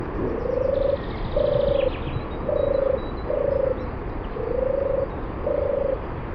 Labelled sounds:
European Turtle Dove (Streptopelia turtur)
- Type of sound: song
- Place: Plélan-le-Grand, Ille-et-Vilaine, Bretagne, France
- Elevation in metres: 110
- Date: 2021-05-01 13:01
- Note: TascamDR05X - Dodotronic parabole